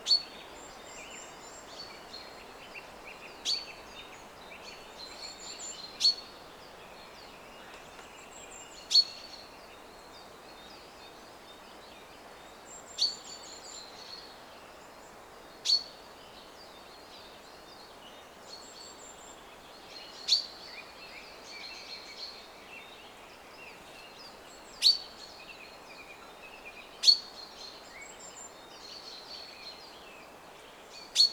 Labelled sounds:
Common Chaffinch (Fringilla coelebs)
- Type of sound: call